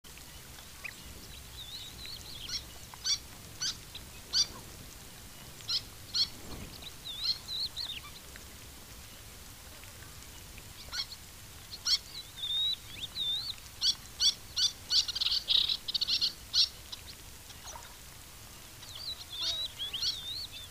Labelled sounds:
Little Tern (Sternula albifrons)
- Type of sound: flight call
- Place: salinas de bonanza, sanlúcar de barrameda, cádiz, andalucía, Spain
- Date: 2016-06-18